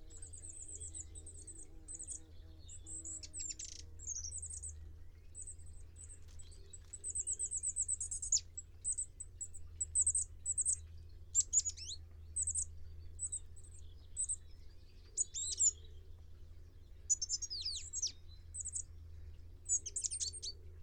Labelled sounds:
Goldcrest (Regulus regulus)